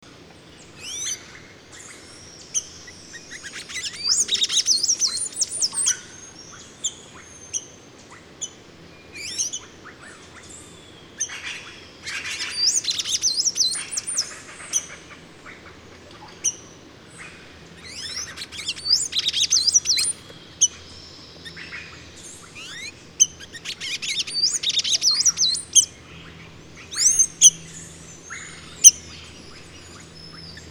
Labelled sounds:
Palm Tanager (Thraupis palmarum)
- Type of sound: song
- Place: Henri Pittier National Park, Mario Briceno Iragorry, Aragua, Venezuela
- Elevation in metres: 1200
- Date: 2009-02-11 08:00